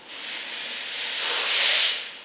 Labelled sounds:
Common Blackbird (Turdus merula)
- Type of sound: nocturnal flight call
- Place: Wetteraukreis (near Frankfurt am Main), Darmstadt, Hessen, Germany
- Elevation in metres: 120
- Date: 2020-10-18 01:30
- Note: Blackbird Turdus merula?